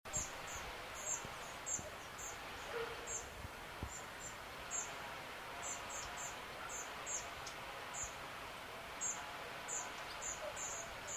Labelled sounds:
Spotted Flycatcher (Muscicapa striata)
- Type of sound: call
- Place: Roccabruna, Italy
- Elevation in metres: 800
- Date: 2014-08-26 18:00